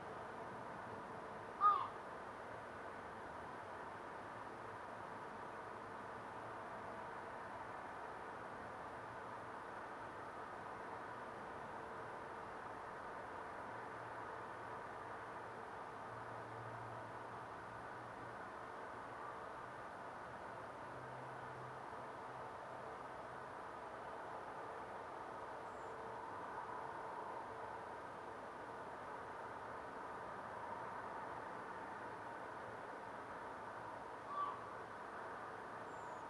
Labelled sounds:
Eurasian Bittern (Botaurus stellaris)
- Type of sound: nocturnal flight call
- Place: Dunkerque, Nord, Hauts-de-France, France
- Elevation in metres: 10
- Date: 2019-10-31 21:59